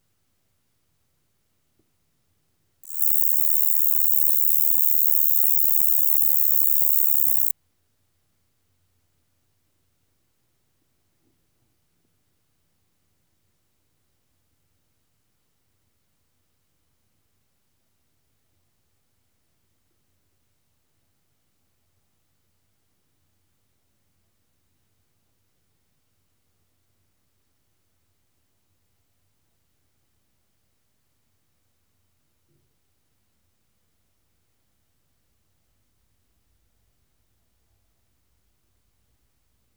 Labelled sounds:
Roesel’s Bush-cricket (Roeseliana roeselii)
- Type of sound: calling song